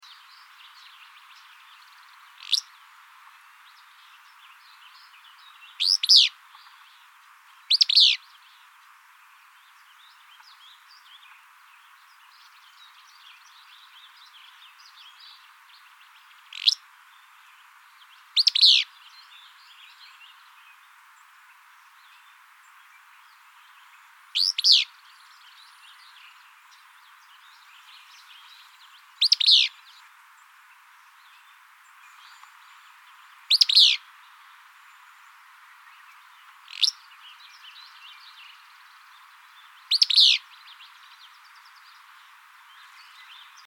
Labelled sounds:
Willow Flycatcher (Empidonax traillii)
- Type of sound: call, song
- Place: Canoe Reach, Kinbasket Lake, British Columbia, Canada
- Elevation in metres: 750
- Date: 2015-06-09 07:30
- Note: Recorded 2.5m directly underneath the bird